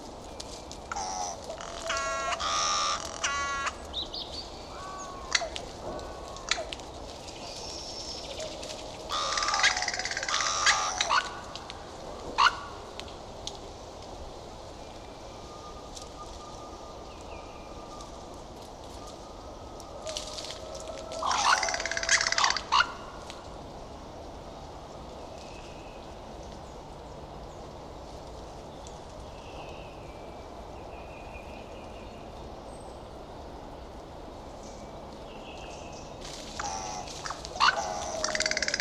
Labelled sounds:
Carrion Crow (Corvus corone)
- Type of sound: call